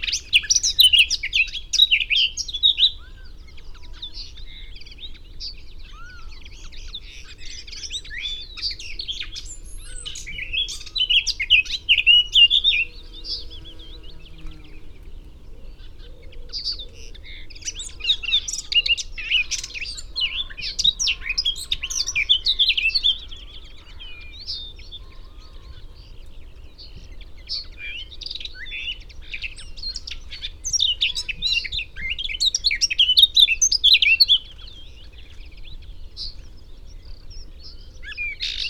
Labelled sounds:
Eurasian Blackcap (Sylvia atricapilla)
- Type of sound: song